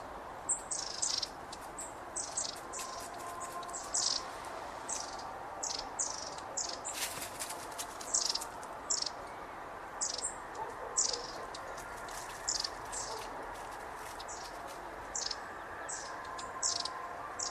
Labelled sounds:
Long-tailed Tit (Aegithalos caudatus)